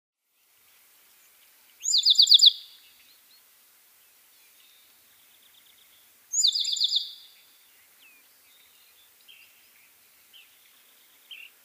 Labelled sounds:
Bewick's Wren (Thryomanes bewickii)
- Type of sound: song
- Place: Laguna Meadows Trail, Big Bend National Park, Brewster Co., Texas, United States
- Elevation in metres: 2000
- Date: 2012-04-07 10:49